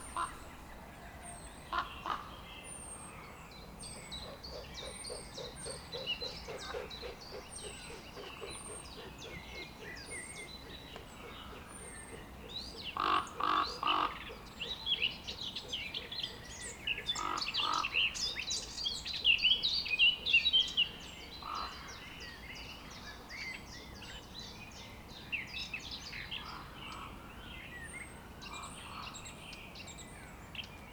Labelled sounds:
Northern Raven (Corvus corax)
- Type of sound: flight call
- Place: Essworthy (near Hatherleigh), Devon, England, United Kingdom
- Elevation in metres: 90
- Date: 2019-04-03 08:44